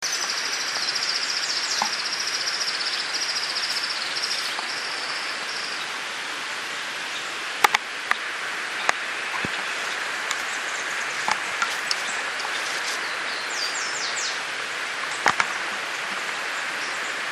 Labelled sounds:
Pink-legged Graveteiro (Acrobatornis fonsecai)
- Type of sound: song
- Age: adult
- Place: Boa Nova, Bahia, Brazil
- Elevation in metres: 750
- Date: 2011-09-24 08:00